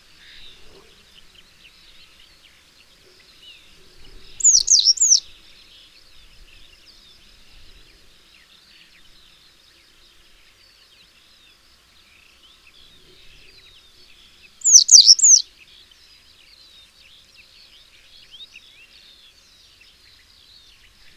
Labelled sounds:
Western Yellow Wagtail (Motacilla flava)
- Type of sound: song